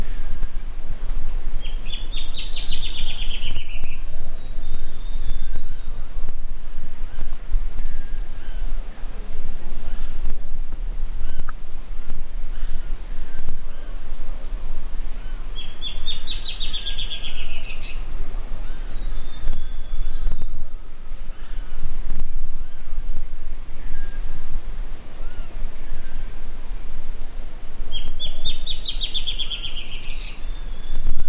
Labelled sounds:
Black-chinned Antbird (Hypocnemoides melanopogon)
- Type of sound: song
- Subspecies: melanopogon
- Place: Turtle Mountain, Iwokrama Forest, Guyana
- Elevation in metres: 80
- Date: 2010-03-14 08:40